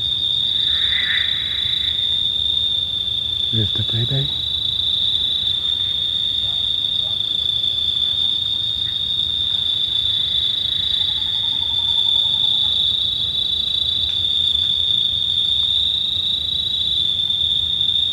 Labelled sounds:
'Santa Marta' Screech-Owl (Megascops sp)
- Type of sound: song